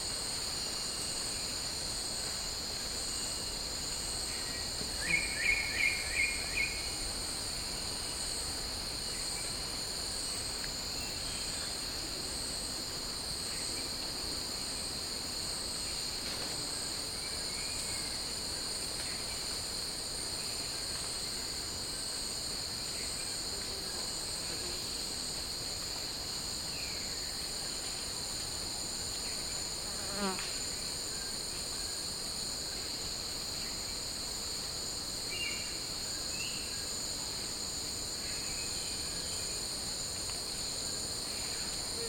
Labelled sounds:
Lawrence's Thrush (Turdus lawrencii)